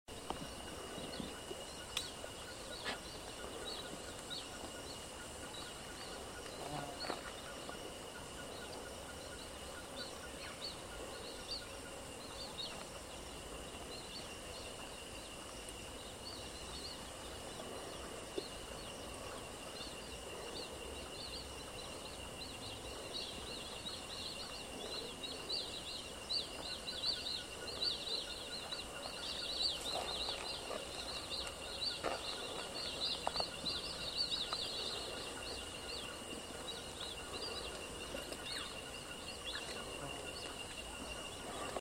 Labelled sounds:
Magpie Mannikin (Spermestes fringilloides)
- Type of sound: call
- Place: Bobiri Butterfly Reserve, Ghana
- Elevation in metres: 220
- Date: 2013-04-26 07:30
- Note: Flock feeding in introduced giant bamboo, which was seeding